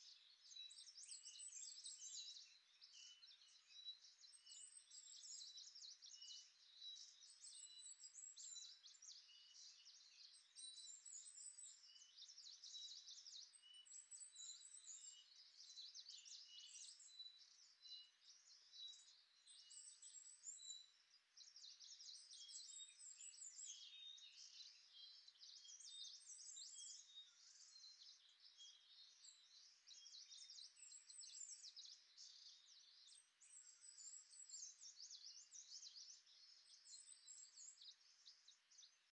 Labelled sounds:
Chestnut-crowned Warbler (Phylloscopus castaniceps)
- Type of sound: song